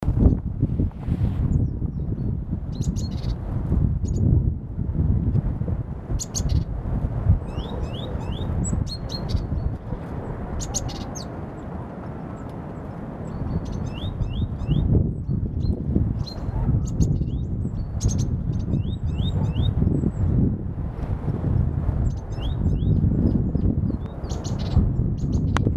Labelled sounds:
Great Tit (Parus major)
- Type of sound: call
- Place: Dovhe, Drohobyts'kyi district, Lviv Oblast, Ukraine
- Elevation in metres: 460
- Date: 2019-03-12 15:30